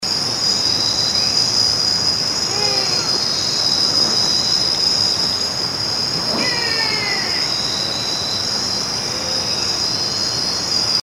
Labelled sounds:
Brahminy Kite (Haliastur indus)
- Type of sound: call
- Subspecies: flavirostris
- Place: mid Baranaigasi Ridge, Makira, Solomon Islands
- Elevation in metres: 550
- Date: 2006-12-05 05:30
- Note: Tape ref. A 296-297